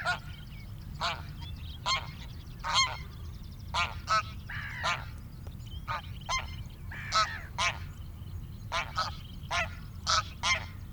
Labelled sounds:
Greylag Goose (Anser anser)